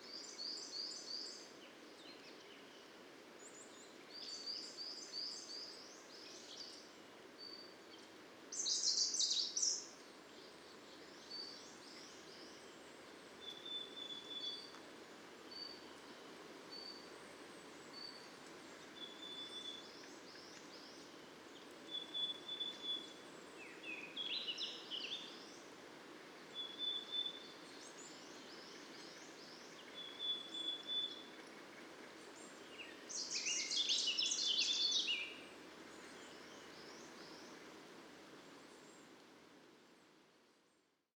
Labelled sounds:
Green Warbler (Phylloscopus nitidus)
- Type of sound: song